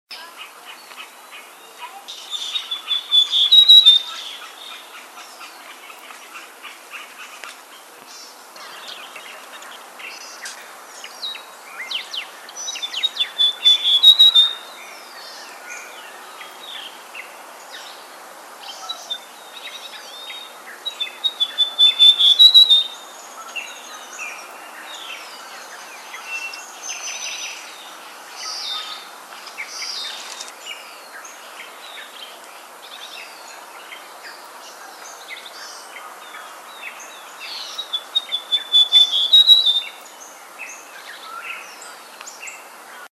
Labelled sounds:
Grey-and-gold Warbler (Myiothlypis fraseri)
- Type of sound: song
- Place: Cerro Blanco Reserva, Guayas, Ecuador
- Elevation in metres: 200
- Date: 2004-01-28 08:45
- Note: Response to playback from a bird in understory of open deciduous forest